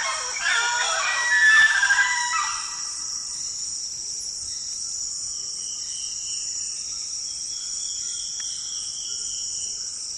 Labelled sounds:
Southern Mealy Amazon (Amazona farinosa)